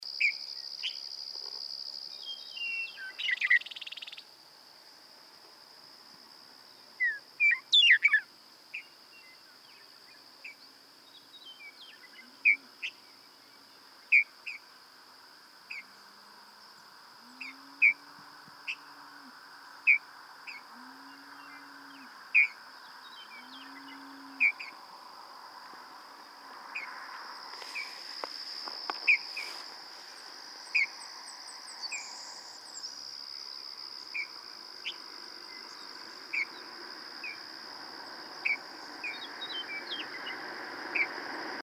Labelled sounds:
Western Meadowlark (Sturnella neglecta)
- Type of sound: call, song
- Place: Madera, Madera, Chihuahua, Mexico
- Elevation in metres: 2000
- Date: 2013-08-11 07:48
- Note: I have lost track if this is new/different individual; one rattle, a couple of types of calls, a few songs